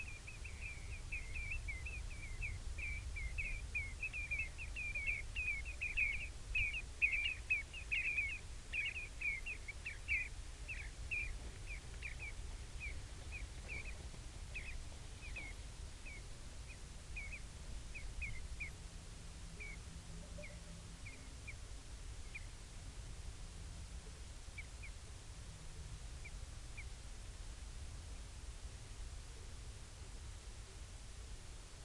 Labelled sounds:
Eurasian Dotterel (Charadrius morinellus)